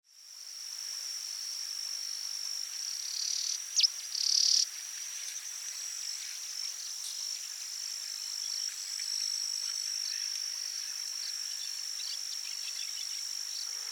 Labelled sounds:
Winding Cisticola (Cisticola marginatus)
- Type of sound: call, song
- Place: Mabamba Bay, Busiro (near Entebbe), Wakiso, Central Region, Uganda
- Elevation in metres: 1100
- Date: 2015-02-22 08:10